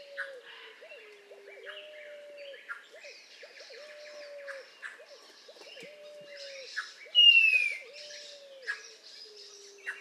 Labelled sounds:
Red-billed Pigeon (Patagioenas flavirostris)
- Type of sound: song